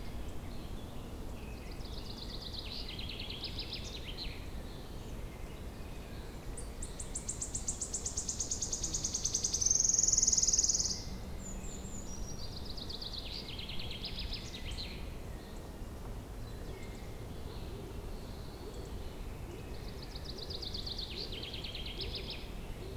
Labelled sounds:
Wood Warbler (Phylloscopus sibilatrix)
- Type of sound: song